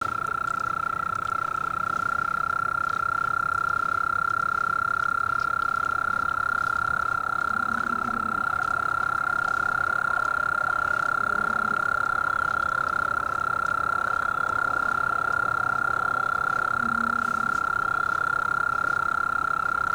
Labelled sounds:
European mole cricket (Gryllotalpa gryllotalpa)
- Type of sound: calling song
- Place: Polder Elsgeest, Netherlands
- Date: 1993-05-18 22:00